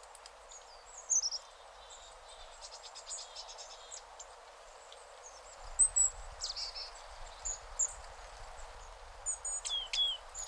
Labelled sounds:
Willow Tit (Poecile montanus)